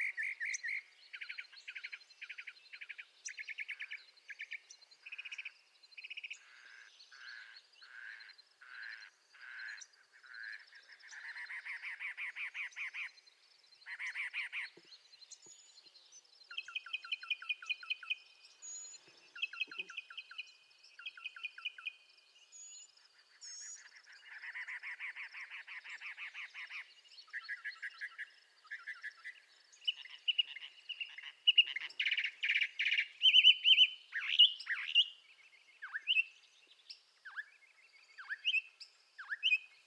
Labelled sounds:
Northern Mockingbird (Mimus polyglottos)